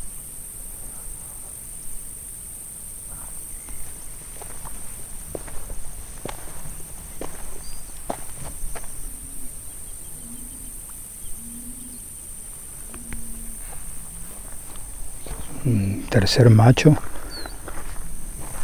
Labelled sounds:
Ibera Seedeater (Sporophila digiacomoi)
- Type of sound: call